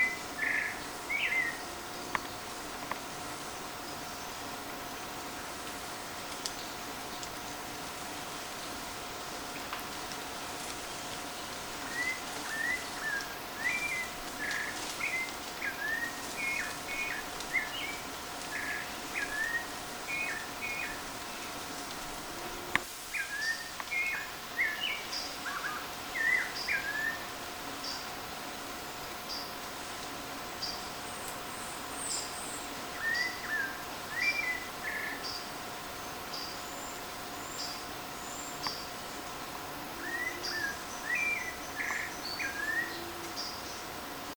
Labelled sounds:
Clay-colored Thrush (Turdus grayi)
- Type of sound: song